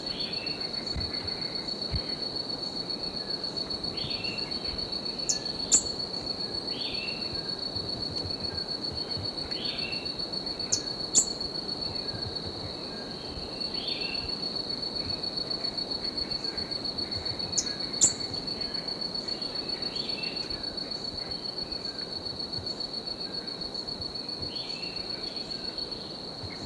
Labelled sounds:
Bronzy Inca (Coeligena coeligena)